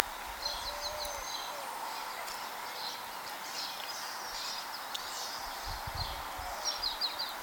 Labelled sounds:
Great Tit (Parus major)
- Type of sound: call
- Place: Puilboreau, La Rochelle, Charente-Maritime, Nouvelle-Aquitaine, France
- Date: 2016-03-27 07:35
- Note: A repeated "tiu-tiu-tiu", each note slightly descending in pitch. Originally a mystery; IDed with the help of a recording on Paul Driver's blog